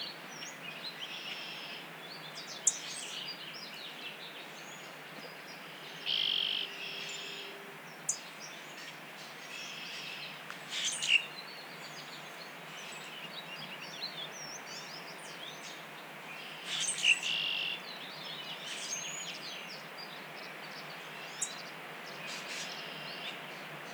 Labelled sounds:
Orange-crowned Warbler (Leiothlypis celata)